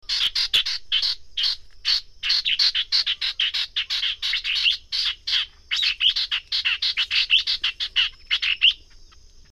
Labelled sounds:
Collared Treepie (Dendrocitta frontalis)
- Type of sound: call
- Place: Digboi Oilfields, Assam, India
- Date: 2006-03-27